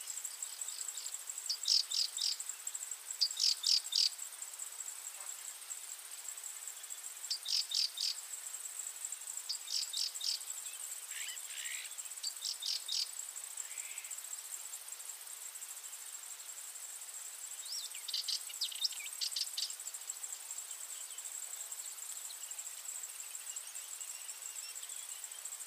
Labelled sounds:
Sardinian Warbler (Curruca melanocephala)